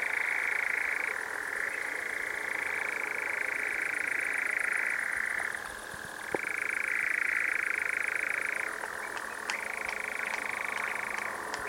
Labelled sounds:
European Nightjar (Caprimulgus europaeus)
- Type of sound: song